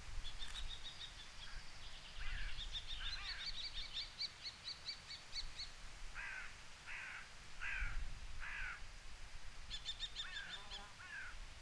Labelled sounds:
Common Kestrel (Falco tinnunculus)